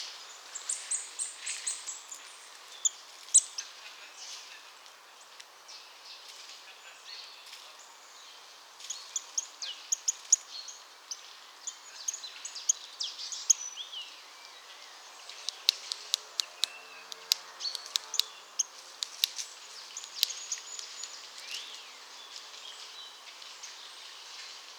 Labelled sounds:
Eurasian Nuthatch (Sitta europaea)
- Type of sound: flight call
- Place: Gif-sur-Yvette, Essonne, Île-de-France, France
- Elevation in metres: 70
- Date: 2020-01-11 08:30